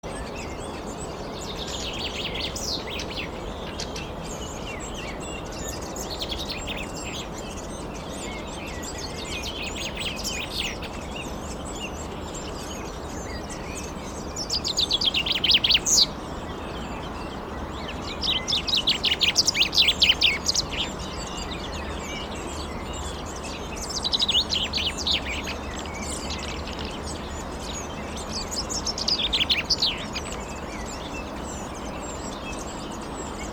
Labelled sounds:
Common Chaffinch (Fringilla coelebs)
- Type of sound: song
- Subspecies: coelebs
- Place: Cheboksary, gorod Cheboksary, Республика Чувашская - Чувашия, Russian Federation
- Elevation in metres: 190
- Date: 2020-04-15 07:30